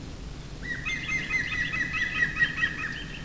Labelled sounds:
European Green Woodpecker (Picus viridis)
- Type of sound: call
- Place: Løgumkloster, Tønder Municipality, Region of Southern Denmark, Denmark
- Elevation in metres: 20
- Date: 2022-03-13 07:30